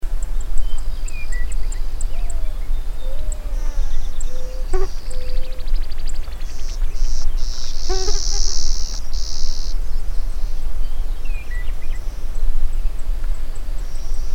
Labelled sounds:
Mourning Dove (Zenaida macroura)
- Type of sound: song
- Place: Chaplin Lake, SK, Canada
- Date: 2013-05-26 14:10